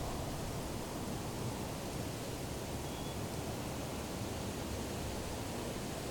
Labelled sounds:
Dunlin (Calidris alpina)
- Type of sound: nocturnal flight call
- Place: Moeskroen, Henegouwen, Waals Gewest, Belgium
- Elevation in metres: 30
- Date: 2020-05-17 23:40